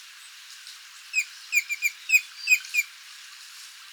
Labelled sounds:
Grey-collared Becard (Pachyramphus major)
- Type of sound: call
- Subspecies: uropygialis
- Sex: male
- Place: San Agustín Etla, San Agustín Etla, Oaxaca, Mexico
- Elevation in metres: 1800
- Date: 2022-10-31 09:21